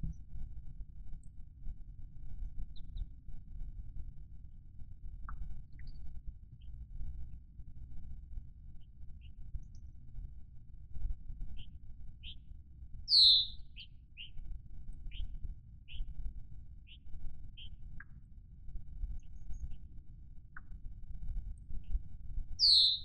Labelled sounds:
Blue Whistling Thrush (Myophonus caeruleus)
- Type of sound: call